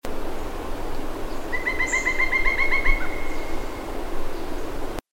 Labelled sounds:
Pileated Woodpecker (Dryocopus pileatus)
- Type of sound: call
- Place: Royal Roads University, Colwood, Vancouver Island, BC, Canada
- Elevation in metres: 20
- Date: 2012-08-25 09:43